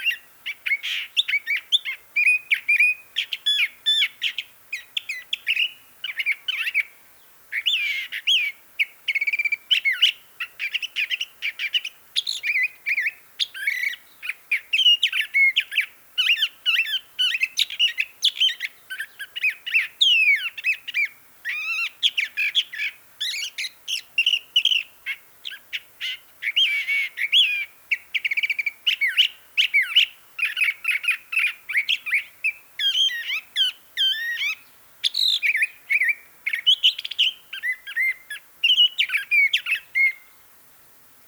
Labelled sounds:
Curve-billed Thrasher (Toxostoma curvirostre)
- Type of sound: song